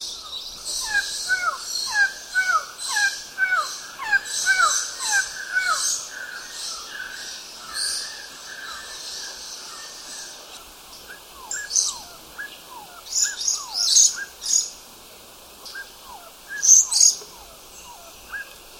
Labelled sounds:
Helmeted Friarbird (Philemon buceroides)
- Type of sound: call, song
- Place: Apui, Alor, Indonesia
- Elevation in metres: 1100
- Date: 2014-10-10 14:30